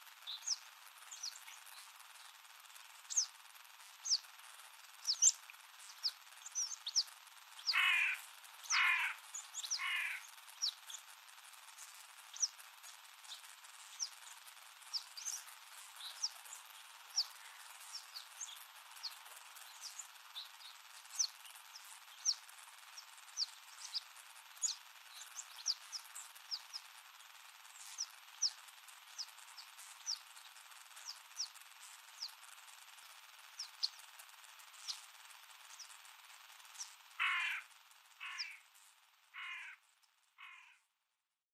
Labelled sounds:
White Wagtail (Motacilla alba)